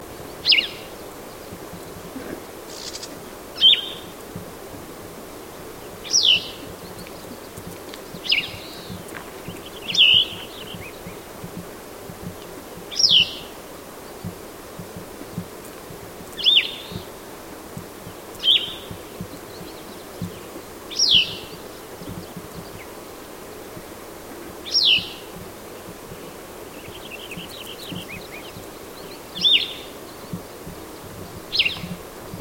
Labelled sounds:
Cassin's Vireo (Vireo cassinii)
- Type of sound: song
- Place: Road 22S12, Sierra Nevada, Tulare County, California, United States
- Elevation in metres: 1700
- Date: 2017-07-09 09:17
- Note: Recorded in an area that burned in 2002. Current habitat: mixed montane chaparral and open forest near a creek with black oak and ponderosa pine. Equipment: Sony PCM-M10, Sennheiser ME62 microphone, and a Telinga 22 inch parabolic dish. Edits to the file: trimmed at both ends and normalized to -3 dB